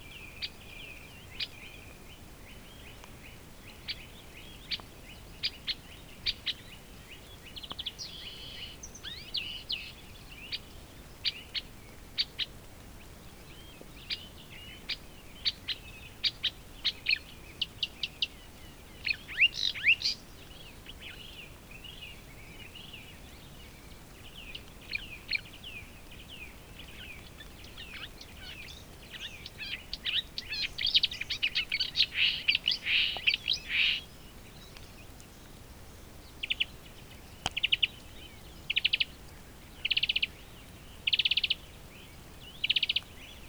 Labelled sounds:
Marsh Warbler (Acrocephalus palustris)
- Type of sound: dawn song